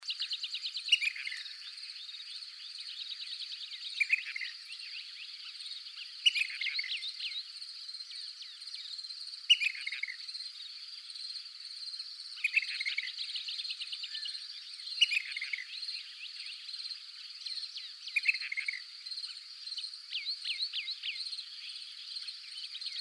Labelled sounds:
Ash-throated Flycatcher (Myiarchus cinerascens)
- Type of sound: dawn song
- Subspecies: cinerascens
- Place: Portal, Arizona, United States
- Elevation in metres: 1400
- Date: 2012-07-25 05:01
- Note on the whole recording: 2nd recording of this individual this morning